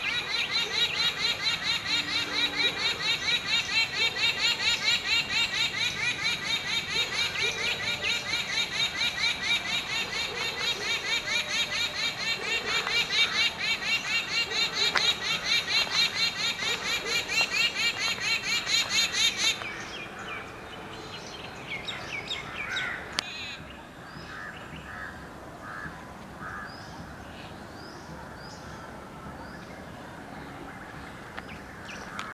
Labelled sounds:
Large Grey Babbler (Argya malcolmi)
- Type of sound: call, song
- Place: Deolali, Nashik, Maharashtra, India
- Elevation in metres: 550
- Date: 2018-11-15 08:00